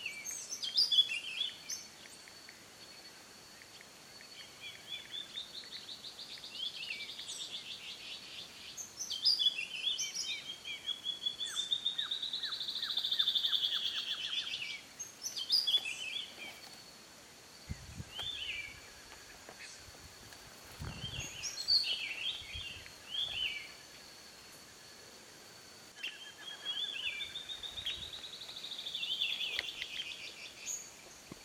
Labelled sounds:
Band-tailed Antbird (Hypocnemoides maculicauda)
- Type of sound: song